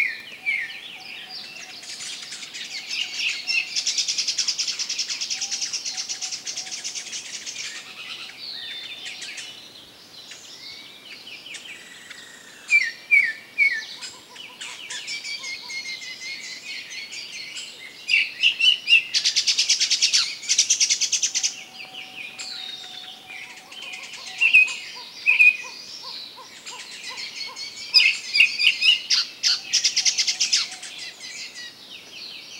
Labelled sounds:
Red-crowned Ant Tanager (Habia rubica)